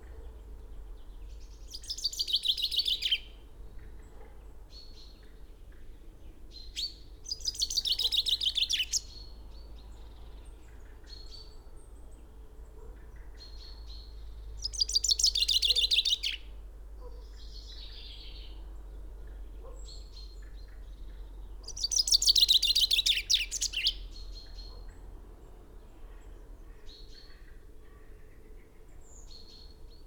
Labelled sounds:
Common Chaffinch (Fringilla coelebs)